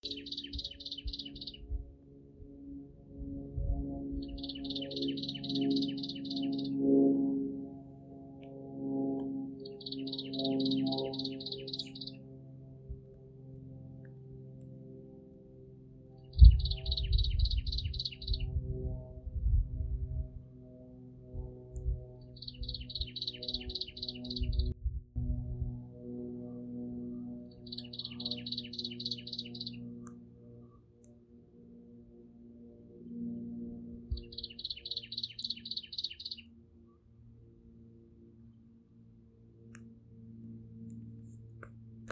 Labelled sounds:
Juniper Titmouse (Baeolophus ridgwayi)
- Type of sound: song
- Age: adult
- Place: Placitas, Sandoval County, New Mexico, United States
- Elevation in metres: 1800
- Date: 2020-03-22 11:00
- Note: Multiple JUTI singing in area (eight or more heard on 4 mile hike). This one flew up into adjacent juniper tree and starting singing away. Took video with cellphone, saved as mp4, stripped out audio portion in Audacity. Reduced sound of pesky airplane drone a bit, and amplified slightly. Used Sonic Visualizer to create sonogram